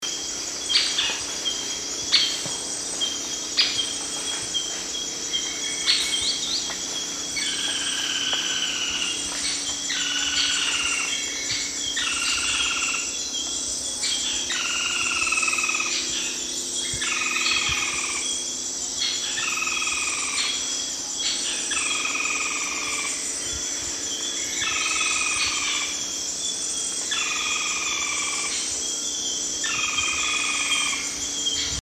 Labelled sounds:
Olive-backed Foliage-gleaner (Automolus infuscatus)
- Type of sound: call, song
- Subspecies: purusianus
- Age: adult
- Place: Rio Javarí, AM. Reserva Natural Palmarí, Brazil
- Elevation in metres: 80
- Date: 2020-09-20 08:00